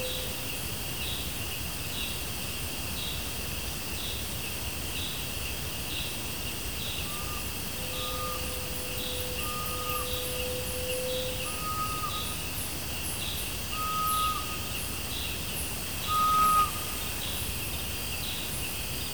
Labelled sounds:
Red-chested Owlet (Glaucidium tephronotum)
- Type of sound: song